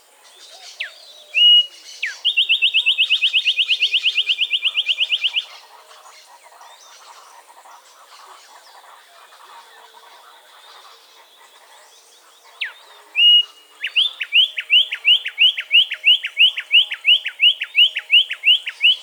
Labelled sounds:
Black-striped Sparrow (Arremonops conirostris)
- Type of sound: song
- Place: Mana Dulce, Cundinamarca, Colombia
- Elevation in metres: 380
- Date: 2020-05-10 09:00
- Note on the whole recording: same ind. as XC557230